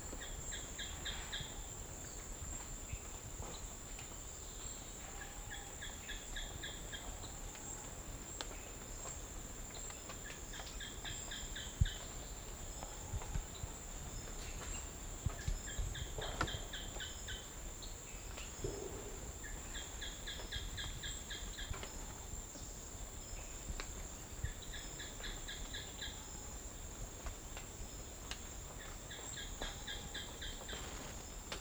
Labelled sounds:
Western Woodhaunter (Automolus virgatus)
- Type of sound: song